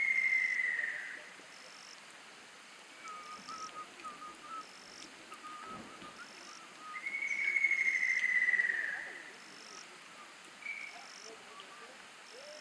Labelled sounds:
Mountain Kingfisher (Syma megarhyncha)
- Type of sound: song